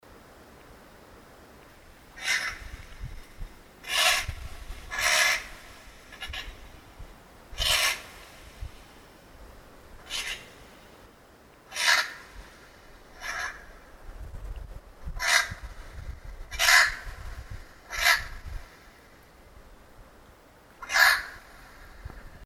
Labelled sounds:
Crow Honeyeater (Gymnomyza aubryana)
- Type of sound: call
- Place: Parc Provincial de La Riviere bleue, New Caledonia, France
- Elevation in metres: 550
- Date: 2015-09-02 14:30